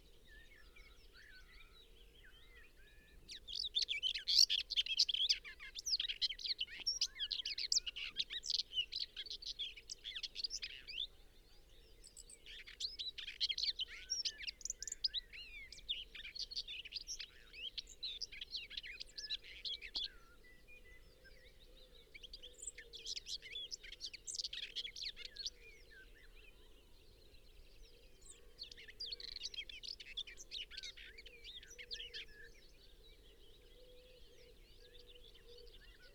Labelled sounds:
Common Whitethroat (Curruca communis)